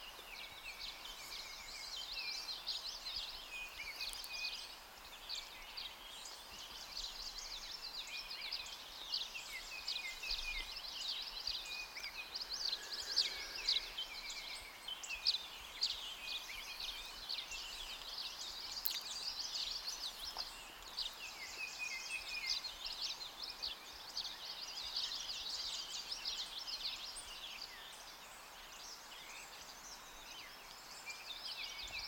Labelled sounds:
Tree Swallow (Tachycineta bicolor)
- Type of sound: dawn song
- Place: Ten Mile River Scout Reservation, Narrowsburg, Tusten, New York, United States
- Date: 2016-05-14 4:45